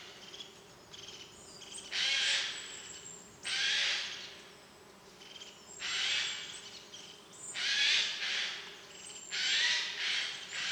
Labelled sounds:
Eurasian Jay (Garrulus glandarius)
- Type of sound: call